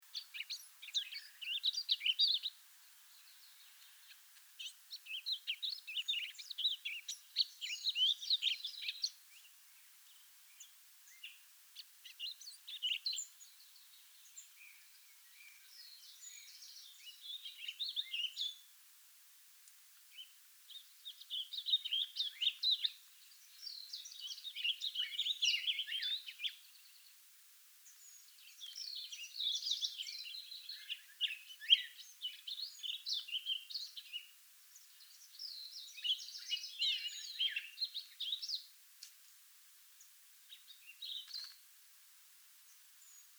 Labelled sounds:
Warbling Vireo (Vireo gilvus)
- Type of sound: subsong
- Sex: male
- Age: adult
- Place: South Fork Cave Creek Canyon, Chiricahua Mountains, Cochise County, Arizona, United States
- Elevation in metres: 1500
- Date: 2020-05-19 07:00
- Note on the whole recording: song of a migrant, resuming after a gap after 1:20; subsong or migrant song, singing while foraging 6-8 m up in small oak trees